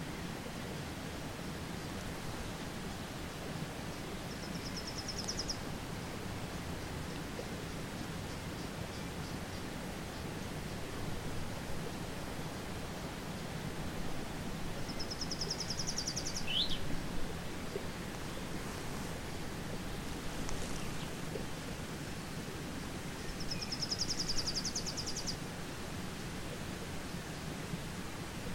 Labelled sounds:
Common Chaffinch (Fringilla coelebs)
- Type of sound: subsong